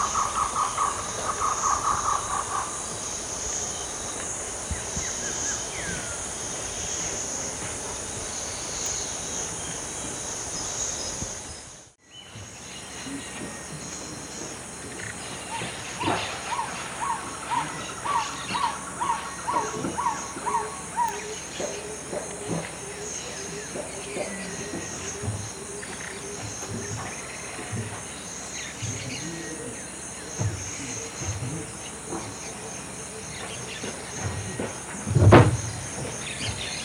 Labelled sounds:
Black-tailed Trogon (Trogon melanurus)